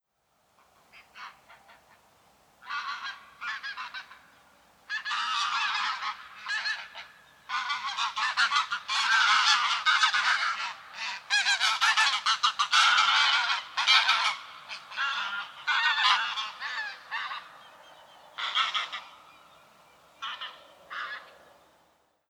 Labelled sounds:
Greylag Goose (Anser anser)
- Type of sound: flight call
- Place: Djäkneböle, Umeå, Västerbottens län, Sweden
- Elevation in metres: 40
- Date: 2021-08-13 08:00